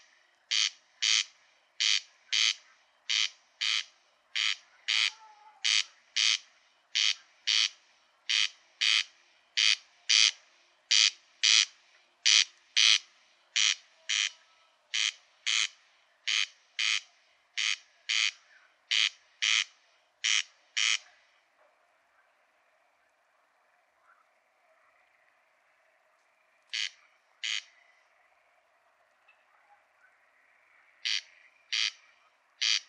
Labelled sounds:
Corn Crake (Crex crex)
- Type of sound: song